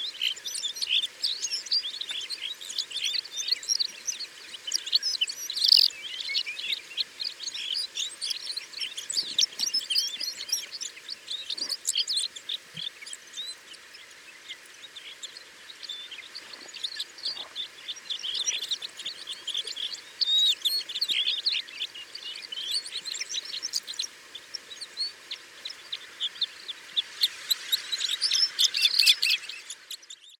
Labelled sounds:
Red Crossbill (Loxia curvirostra)
- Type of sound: song